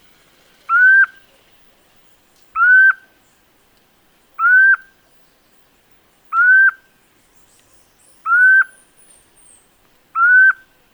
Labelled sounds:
White-faced Nunbird (Hapaloptila castanea)
- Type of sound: song